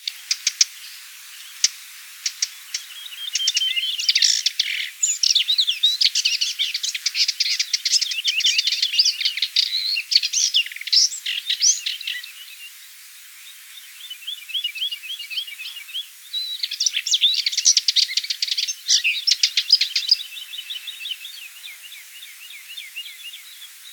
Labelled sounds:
Subalpine Warbler (Sylvia cantillans)
- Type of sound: call, clicking calls then song, song
- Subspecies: iberiae
- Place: Guzargues, Hérault, Occitanie, France
- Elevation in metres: 160
- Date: 2017-04-04 08:00